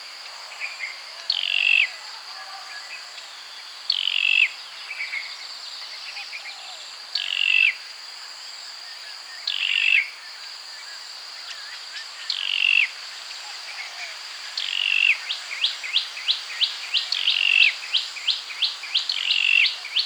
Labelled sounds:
Dark-necked Tailorbird (Orthotomus atrogularis)